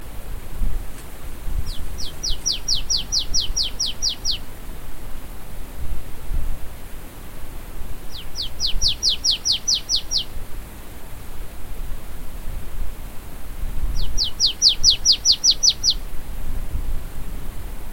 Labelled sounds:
Marsh Tit (Poecile palustris)
- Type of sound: song
- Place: kavel VI, Meijendel, Wassenaar, Zuid-Holland, Netherlands
- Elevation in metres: 0
- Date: 2016-02-13 16:00
- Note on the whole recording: Bird singing at close range in thorny bushes. Same bird as XC303336